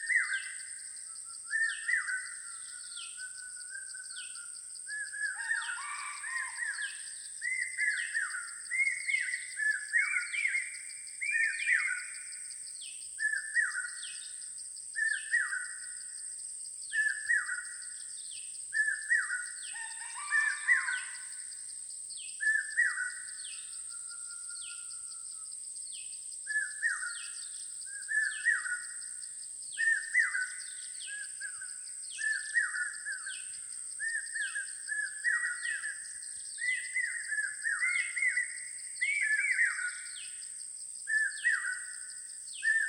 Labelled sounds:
Common Hawk-Cuckoo (Hierococcyx varius)